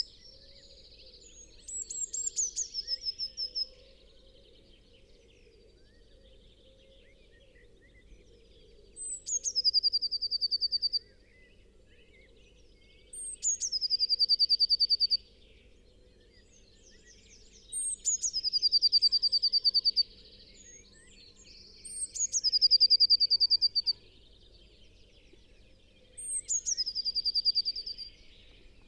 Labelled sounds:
Eurasian Blue Tit (Cyanistes caeruleus)
- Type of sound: song
- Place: Ryedale District (near Helperthorpe), North Yorkshire, England, United Kingdom
- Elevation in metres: 80
- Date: 2015-05-01 05:18